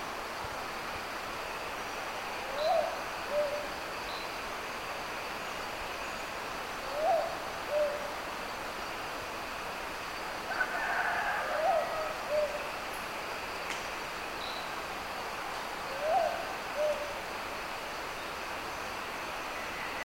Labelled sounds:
Mindanao Hawk-Owl (Ninox spilocephala)
- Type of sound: song